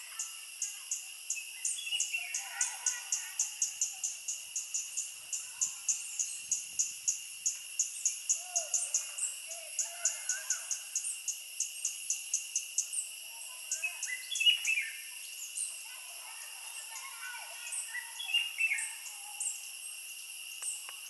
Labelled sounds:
Pale-billed Flowerpecker (Dicaeum erythrorhynchos)
- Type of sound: call